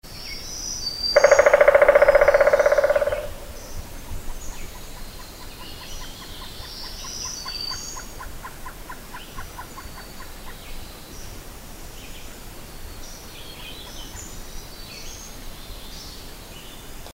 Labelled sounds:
Pileated Woodpecker (Dryocopus pileatus)
- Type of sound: call, drumming
- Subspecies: pileatus
- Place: Schoolhouse Gap Trail, Great Smoky Mountains National Park, Tennessee, United States
- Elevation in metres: 500
- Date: 2011-05-25
- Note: From a tall, dead pine